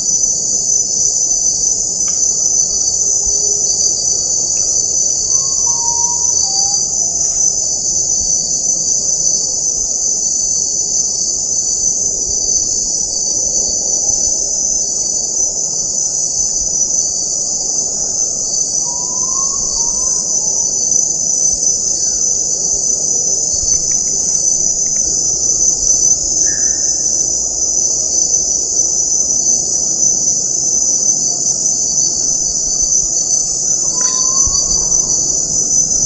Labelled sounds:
Common Potoo (Nyctibius griseus)
- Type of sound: song